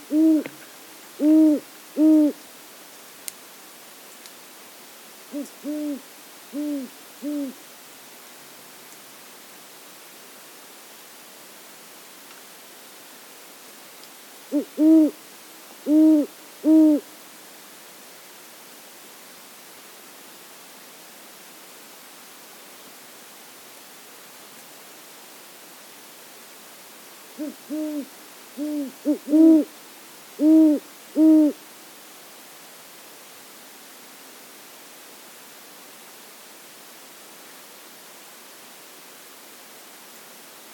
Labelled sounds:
Great Horned Owl (Bubo virginianus)
- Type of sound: song